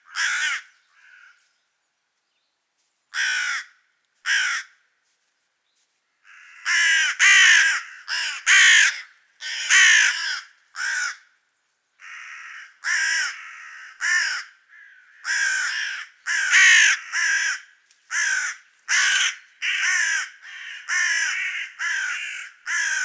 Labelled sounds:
Carrion Crow (Corvus corone)
- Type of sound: alarm call